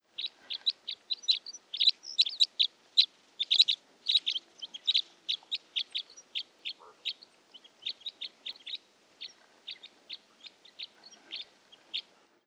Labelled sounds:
Red Crossbill (Loxia curvirostra)
- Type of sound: flight call
- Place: Åsmyran, Umeå, Västerbottens län, Sweden
- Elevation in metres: 50
- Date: 2022-01-07 08:00